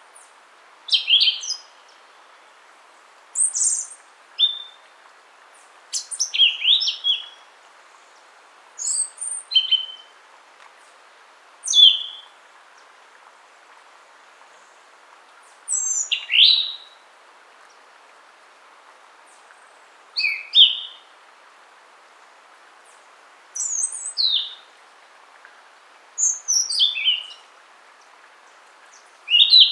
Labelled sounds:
Pale-eyed Thrush (Turdus leucops)
- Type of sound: song